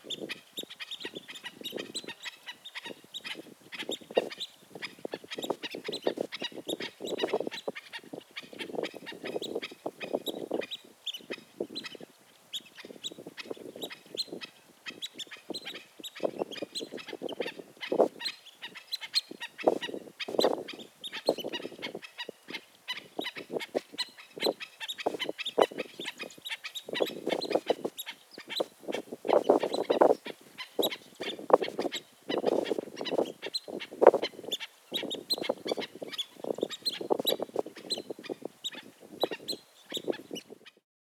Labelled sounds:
Black-necked Stilt (Himantopus mexicanus)
- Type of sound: call